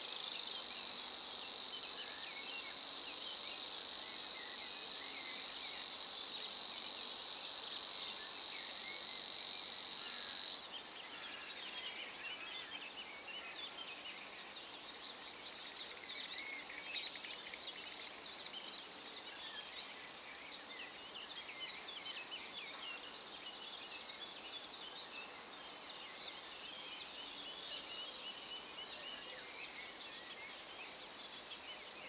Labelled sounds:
Savi's Warbler (Locustella luscinioides)